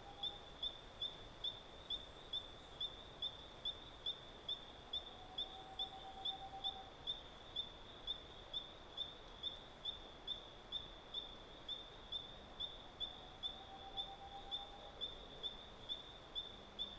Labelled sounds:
Moustached Antpitta (Grallaria alleni)
- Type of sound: song